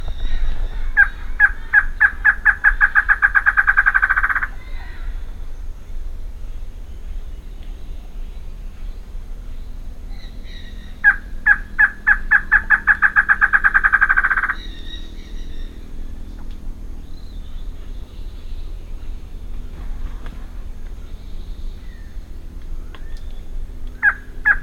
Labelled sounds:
Natterer's Slaty Antshrike (Thamnophilus stictocephalus)
- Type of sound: song
- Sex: male
- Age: adult
- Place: Vaca Diez, Departamento del Beni, Bolivia
- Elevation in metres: 160
- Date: 2021-09-02 06:59
- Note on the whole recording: This male had no red iris but a black iris. However this sound is as a Thamnophilus stictocephalus. We did not observe any T. sticturus here